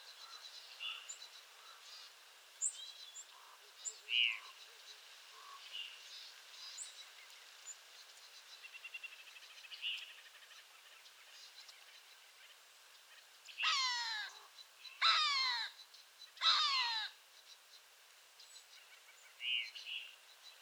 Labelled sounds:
Cooper's Hawk (Accipiter cooperii)
- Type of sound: call